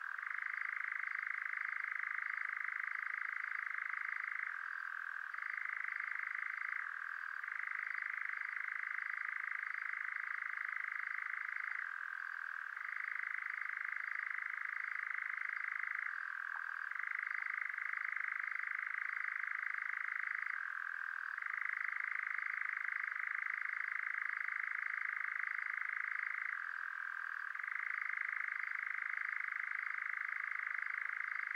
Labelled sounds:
European Nightjar (Caprimulgus europaeus)
- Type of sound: song
- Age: adult
- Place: Sobibór Forest, Włodawa, włodawski, lubelskie, Poland
- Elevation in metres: 170
- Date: 2021-05-23 22:10